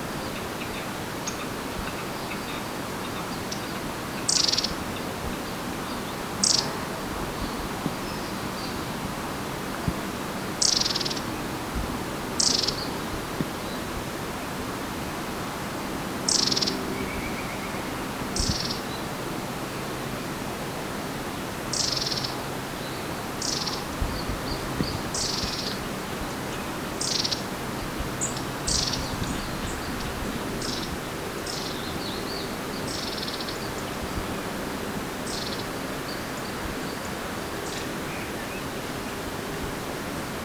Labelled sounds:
Long-tailed Tit (Aegithalos caudatus)
- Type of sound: call